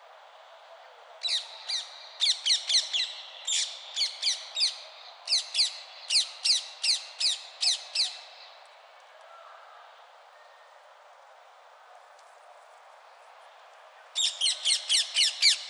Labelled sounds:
Rose-ringed Parakeet (Psittacula krameri)
- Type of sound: call, flight call
- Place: quai de valmy - square villemin (near Paris), Département de Paris, Île-de-France, France
- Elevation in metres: 40
- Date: 2024-04-21 10:23